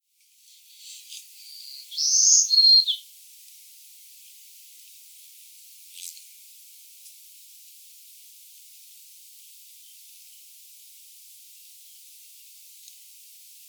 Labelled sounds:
Golden-cheeked Warbler (Setophaga chrysoparia)
- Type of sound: atypical song, song
- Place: Warbler Vista, Balcones Canyonlands NWR, Williamson County, Texas, United States
- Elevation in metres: 360
- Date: 2014-03-28 11:39
- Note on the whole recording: Bird not seen. This is the only non B song I heard over a 2 day period in several location recording Golden-cheeked Warblers. This song begins with two typical trills but then has a steady clear whistle followed by a lower down slurred whistle